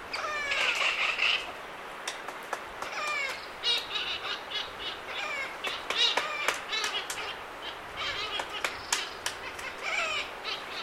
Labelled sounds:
Magellanic Woodpecker (Campephilus magellanicus)
- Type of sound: call